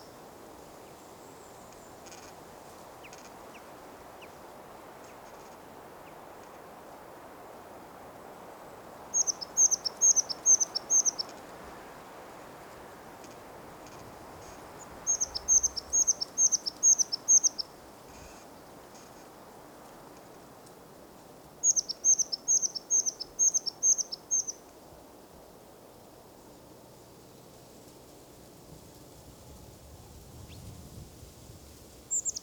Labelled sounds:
European Crested Tit (Lophophanes cristatus)